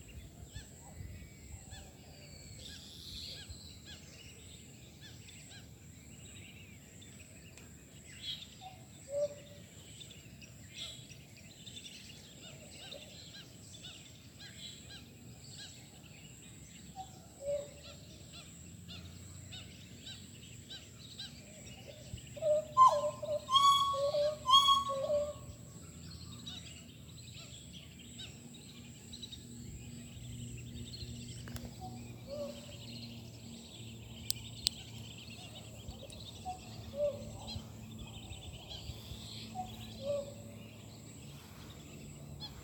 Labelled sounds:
Black Butcherbird (Melloria quoyi)
- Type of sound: song